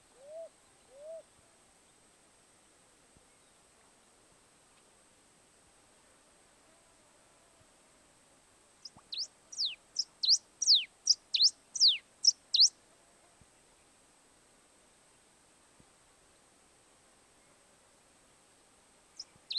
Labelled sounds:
Black-and-rufous Warbling Finch (Poospiza nigrorufa)
- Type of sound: song